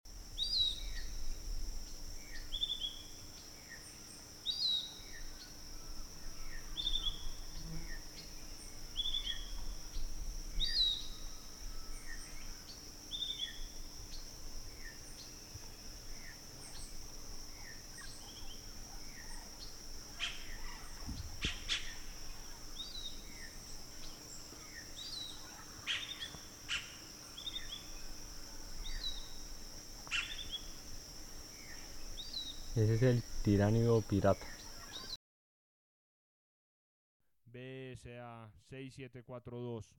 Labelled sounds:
Piratic Flycatcher (Legatus leucophaius)
- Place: PNN Chiribiquete, cunaré- Amú, Colombia
- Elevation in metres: 350
- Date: 2001-01-02